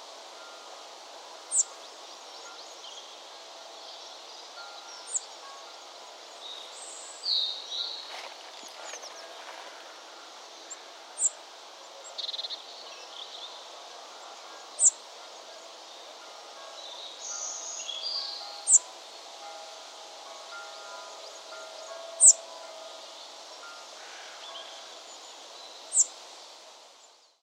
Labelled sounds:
Rock Bunting (Emberiza cia)
- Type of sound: call